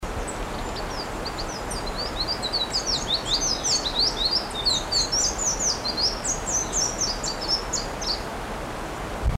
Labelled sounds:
Golden-fronted Whitestart (Myioborus ornatus)
- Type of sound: song
- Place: Finca La Selva (Quebrada San Jose), sobre Toche, Cajamarca, Tolima, Colombia
- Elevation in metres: 2600
- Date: 1998-07-18 09:45